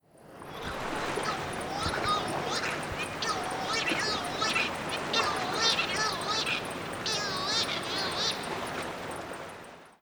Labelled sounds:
Scopoli's Shearwater (Calonectris diomedea)
- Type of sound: flight call
- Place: Marseille, Bouches-du-Rhône, Provence-Alpes-Côte d'Azur, France
- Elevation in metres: 30
- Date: 2015-07-14 23:30
- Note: Decticus albifrons bushcricket in the background